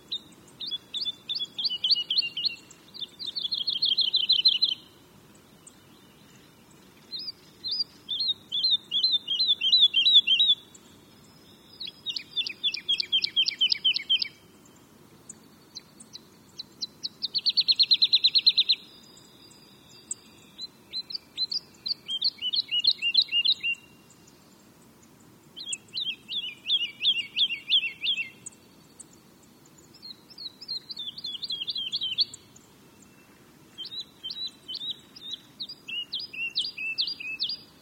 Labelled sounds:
Woodlark (Lullula arborea)
- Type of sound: song